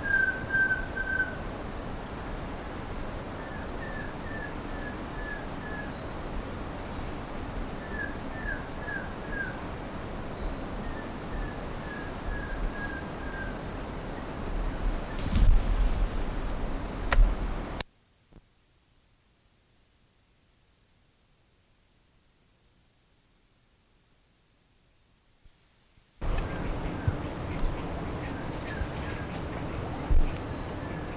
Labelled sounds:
Gorgeted Wood Quail (Odontophorus strophium)